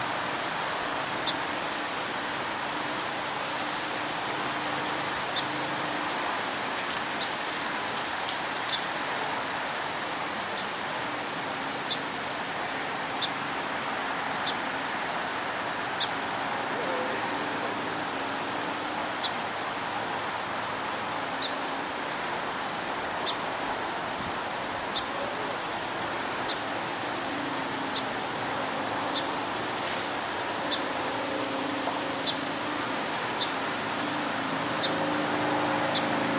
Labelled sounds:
Song Sparrow (Melospiza melodia)